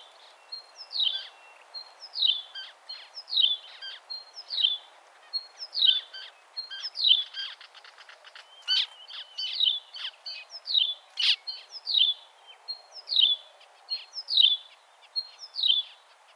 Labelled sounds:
Chirruping Wedgebill (Psophodes cristatus)
- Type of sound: song